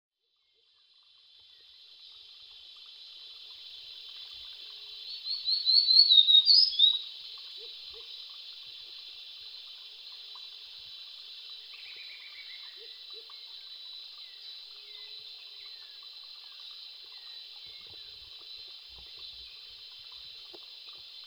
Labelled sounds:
Fan-tailed Warbler (Basileuterus lachrymosus)
- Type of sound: song
- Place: Morazan, El Salvador
- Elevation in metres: 1400
- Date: 2014-03-29